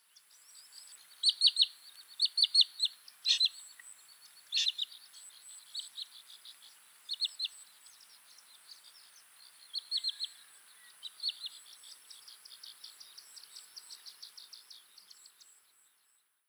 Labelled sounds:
Wood Sandpiper (Tringa glareola)
- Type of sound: flight call
- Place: That Luang lake & fields, Vientiane Prefecture, Laos
- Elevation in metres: 160
- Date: 2020-09-06 07:45